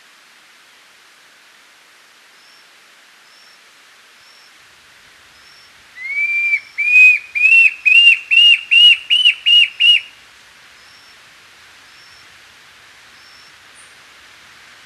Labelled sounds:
Tufted Antshrike (Mackenziaena severa)
- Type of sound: song